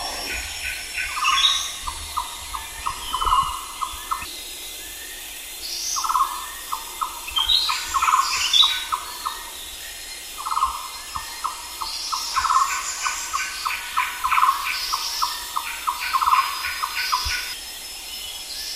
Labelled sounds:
Yellow-crowned Barbet (Psilopogon henricii)
- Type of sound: song